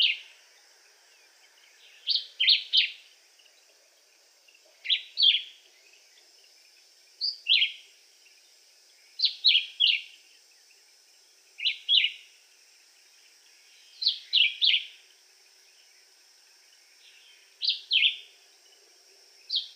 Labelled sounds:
Black-whiskered Vireo (Vireo altiloquus)
- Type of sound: song